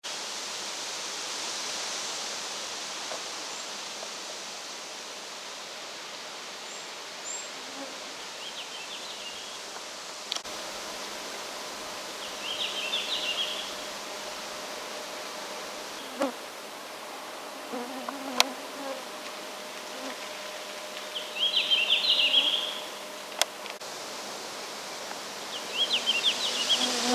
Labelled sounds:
Red-flanked Bluetail (Tarsiger cyanurus)
- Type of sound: alarm call, song
- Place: Svanahuvudet Norrbotten County, Sweden
- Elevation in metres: 320
- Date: 2013-06-10 20:00
- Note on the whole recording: I couldn´t verify if the warning signal was from same bird